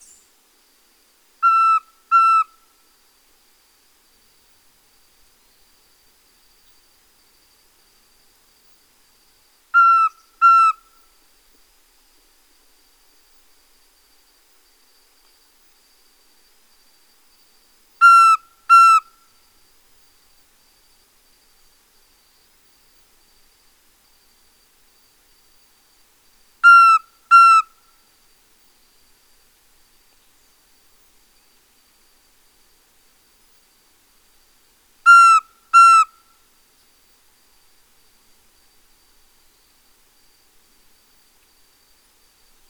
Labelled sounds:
East Brazilian Pygmy Owl (Glaucidium minutissimum)
- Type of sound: song